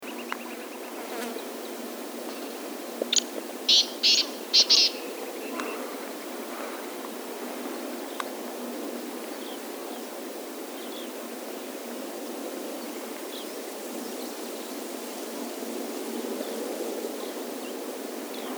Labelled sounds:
Black Francolin (Francolinus francolinus)
- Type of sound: song
- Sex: male
- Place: Lala-Naliya Grassland Reserve, Kutch, Gujarat (approx location), India
- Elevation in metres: 80
- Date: 2013-01-30 07:10
- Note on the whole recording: Same bird(s) as on XC149590